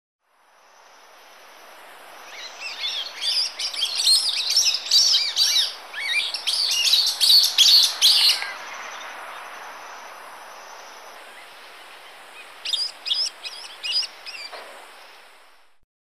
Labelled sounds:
White-collared Swift (Streptoprocne zonaris)
- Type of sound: flight call
- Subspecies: subtropicalis
- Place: Pichincha: Tandayapa ridge 3 km SSW Tandayapa, Ecuador
- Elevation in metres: 2300
- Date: 1998-03-04
- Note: Moore et al. 2013: Bird Sounds of Ecuador DVD Large flock. Edited